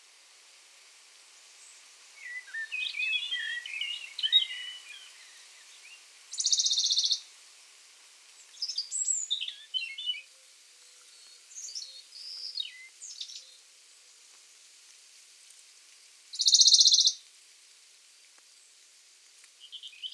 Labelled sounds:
Western Bonelli's Warbler (Phylloscopus bonelli)
- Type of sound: song